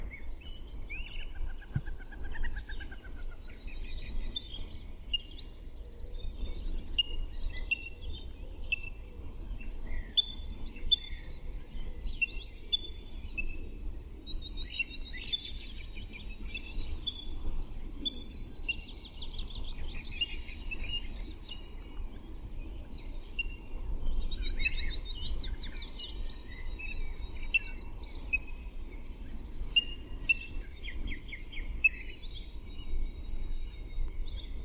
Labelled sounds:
Little Grebe (Tachybaptus ruficollis)
- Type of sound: call
- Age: adult
- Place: Tabergs centrum, Jönköping Municipality, Jönköpings län, Sweden
- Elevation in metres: 220
- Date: 2022-04-20 06:00